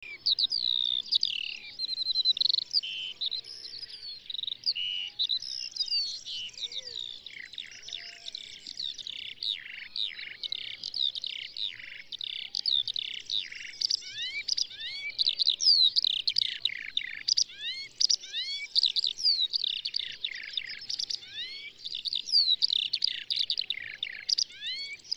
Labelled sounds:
Eurasian Skylark (Alauda arvensis)
- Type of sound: song
- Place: Kakheti, Georgia
- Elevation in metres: 550
- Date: 2009-06-03 10:30